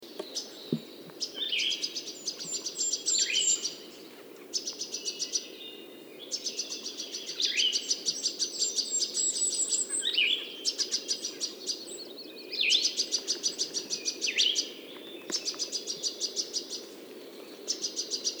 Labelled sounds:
Cassin's Vireo (Vireo cassinii)
- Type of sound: song
- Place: Foresthill Divide, Placer County, California, United States
- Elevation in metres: 1600
- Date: 2017-06-26 06:33